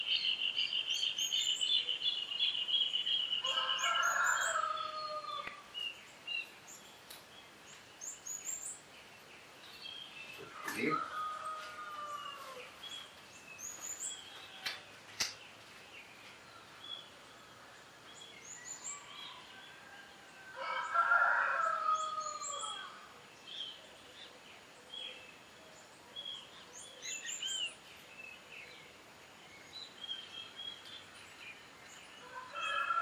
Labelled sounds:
Crowned Slaty Flycatcher (Griseotyrannus aurantioatrocristatus)
- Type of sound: song
- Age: adult
- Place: Reserva do Setor Sítio de Recreio Caraíbas-Goiânia, Goiás, Brazil
- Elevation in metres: 750
- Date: 2020-10-12 5:43